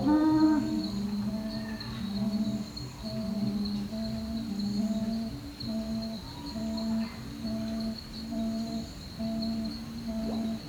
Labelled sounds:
Papuan Frogmouth (Podargus papuensis)
- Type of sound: song